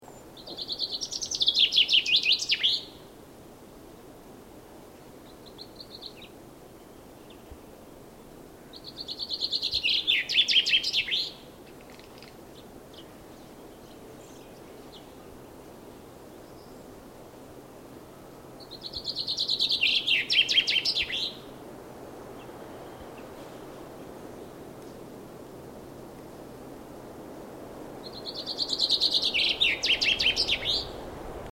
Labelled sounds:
Common Chaffinch (Fringilla coelebs)
- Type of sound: call
- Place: Posterholt, Limburg, Netherlands
- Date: 2009-03-21